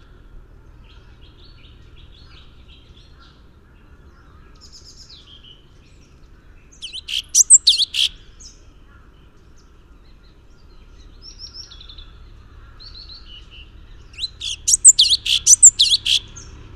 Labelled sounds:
Orange-bellied Leafbird (Chloropsis hardwickii)
- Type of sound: song